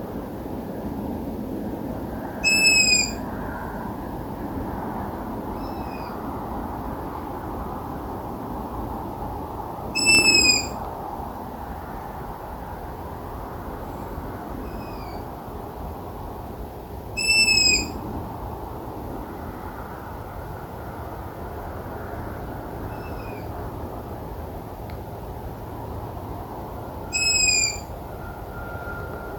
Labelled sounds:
Long-eared Owl (Asio otus)
- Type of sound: begging call